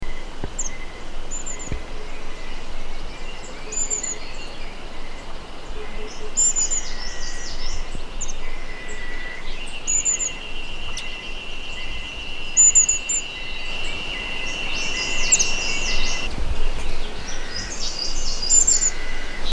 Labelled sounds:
Sooty Bushtit (Aegithalos fuliginosus)
- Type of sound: call
- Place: Foping Nature Reserve, Qinling Mountains, Shaanxi, China
- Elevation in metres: 1900
- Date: 2012-05-19 11:00
- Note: group of about four birds - 3-note, occasionally 4-note call